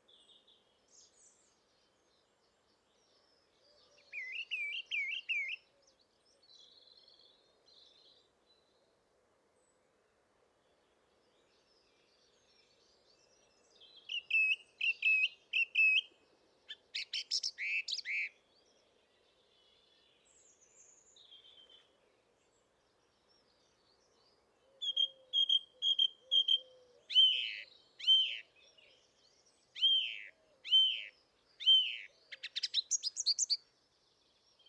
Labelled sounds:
Song Thrush (Turdus philomelos)